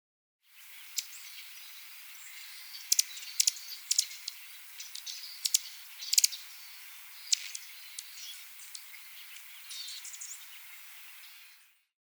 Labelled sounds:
Anna's Hummingbird (Calypte anna)
- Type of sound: flight call
- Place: Bird and Butterfly Garden, Tijuana River Valley Regional Park, San Diego Co, California, United States
- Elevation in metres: 10
- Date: 2012-10-23 09:13